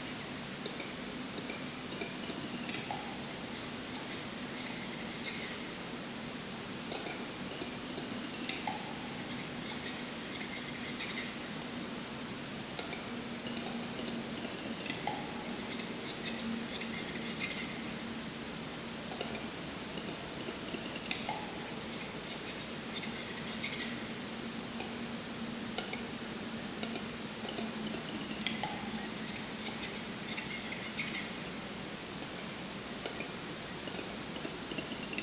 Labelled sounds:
Western Capercaillie (Tetrao urogallus)
- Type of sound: song